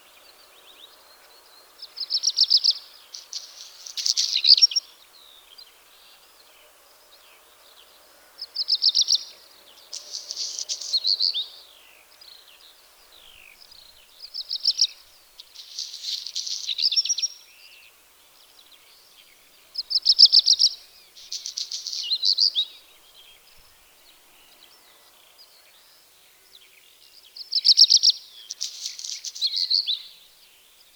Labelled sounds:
Black Redstart (Phoenicurus ochruros)
- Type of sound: song